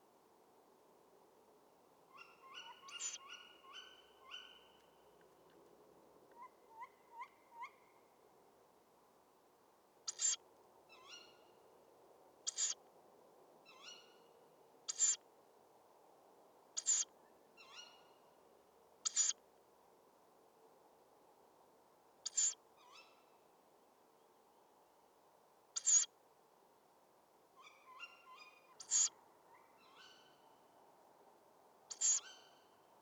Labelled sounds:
Tawny Owl (Strix aluco)